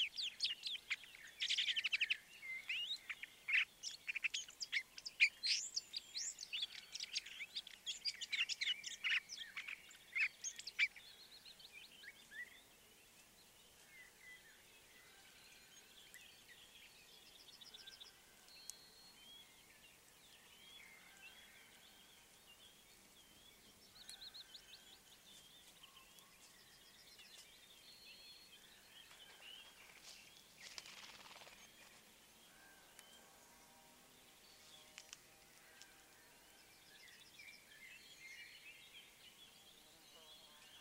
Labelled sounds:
Red-backed Shrike (Lanius collurio)